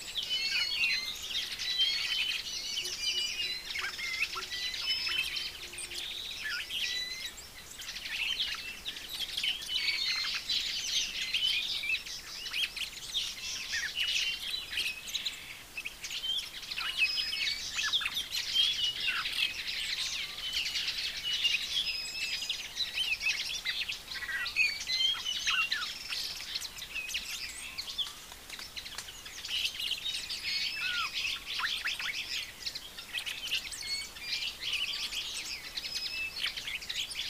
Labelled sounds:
Song Thrush (Turdus philomelos)
- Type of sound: subsong